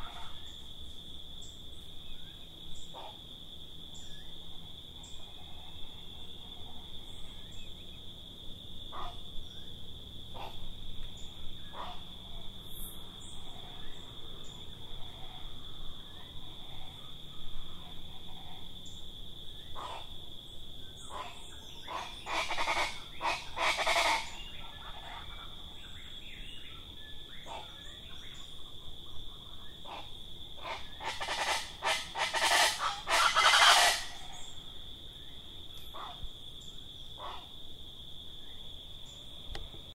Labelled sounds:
Colombian Chachalaca (Ortalis columbiana)
- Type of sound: song